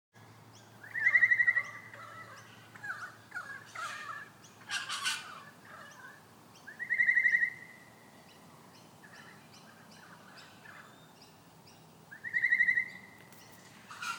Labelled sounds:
Pied Currawong (Strepera graculina)
- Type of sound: call, song
- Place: Madgwick, New South Wales, Australia
- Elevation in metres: 1000
- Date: 2015-04-03 09:00
- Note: Heard a lot in the Armidale area but I can't catch sight of its owner